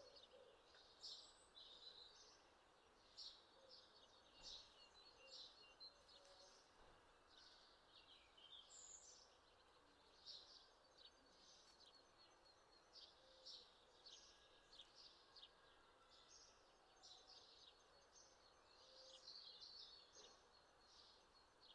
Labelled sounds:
Common Chaffinch (Fringilla coelebs)
- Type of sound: song